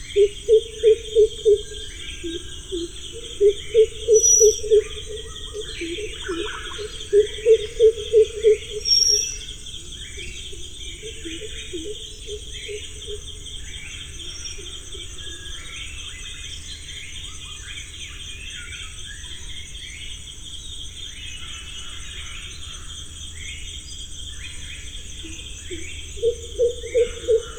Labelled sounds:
Greater Coucal (Centropus sinensis)
- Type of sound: call